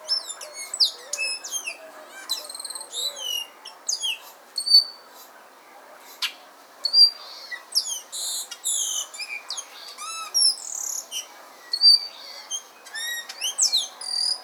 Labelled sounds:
Greyish Baywing (Agelaioides badius)